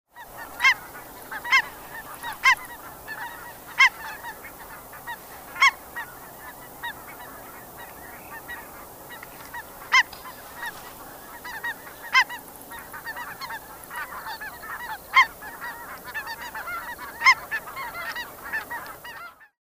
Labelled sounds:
Ross's Goose (Anser rossii)
- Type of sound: flight call
- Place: Vendel Road, Salton Sea NWR, Brawley, Imperial County, California, United States
- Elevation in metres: -70
- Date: 2017-12-30 15:40
- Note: one in flight, Ross' Geese (mostly) and Snow Geese in background